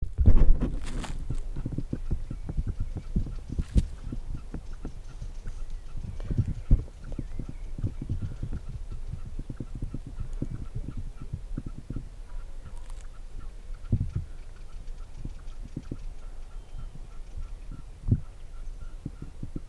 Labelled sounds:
Red-legged Partridge (Alectoris rufa)
- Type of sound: song
- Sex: male
- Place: lora del río, sevilla, andalucía, Spain
- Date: 2014-03-08
- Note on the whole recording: Songscape. Near night. Two type songs of male. My family in background. Mediterranean mixed forest with much bushes too. Casi de noche un macho exibiendo sus dos tipos de canto. De fondo mi familia. Bosque mediterráneo de pinos, alcornoques y encinas con abundante matorral de jara, mirto y otras especies